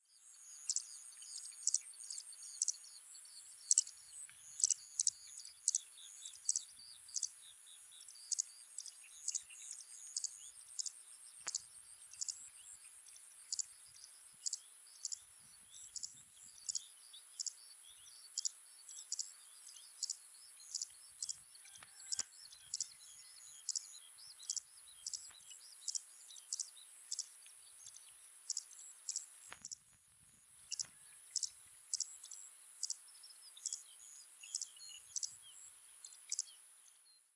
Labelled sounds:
Zitting Cisticola (Cisticola juncidis)
- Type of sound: song
- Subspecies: tinnabulans
- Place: Donkoi, Vientiane Prefecture, Laos
- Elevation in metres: 160
- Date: 2022-03-31 07:30
- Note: Singing while perched on grass tussock, on breeding grounds